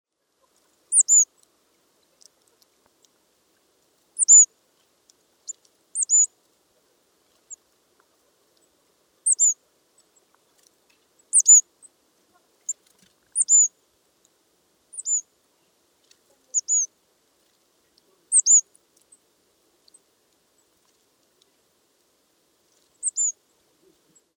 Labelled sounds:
Coal Tit (Periparus ater)
- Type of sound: call
- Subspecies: ater
- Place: Vysoké Tatry, Poprad District, Prešov Region, Slovakia
- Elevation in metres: 1300
- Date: 2016-12-29 14:00